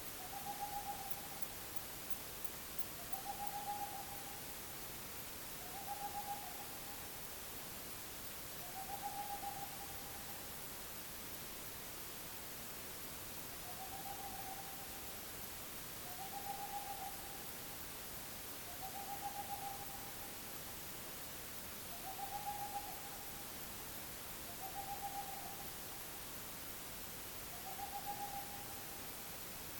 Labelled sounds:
Boreal Owl (Aegolius funereus)